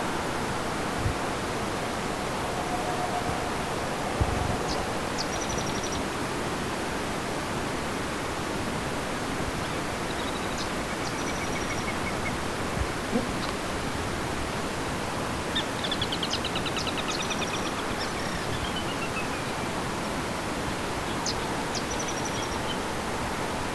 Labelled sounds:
Sedge Wren (Cistothorus stellaris)
- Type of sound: song